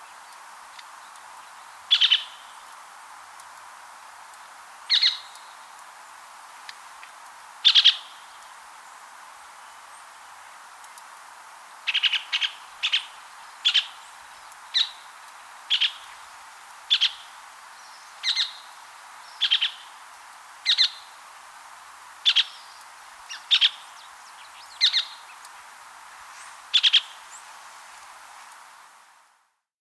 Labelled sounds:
Andean Parakeet (Bolborhynchus orbygnesius)
- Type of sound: call